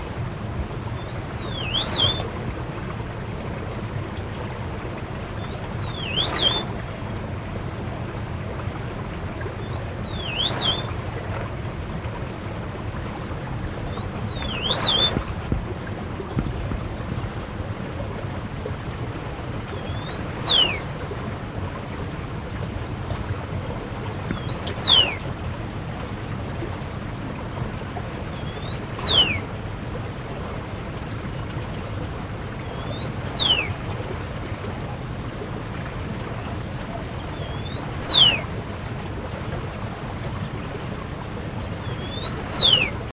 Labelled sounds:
Sunda Bush Warbler (Horornis vulcanius)
- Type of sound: song